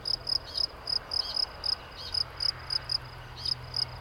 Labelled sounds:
Corn Bunting (Emberiza calandra)
- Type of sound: call
- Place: Monceaux-sur-Dordogne, Corrèze, Nouvelle-Aquitaine, France
- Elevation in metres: 170
- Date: 2020-05-22 11:30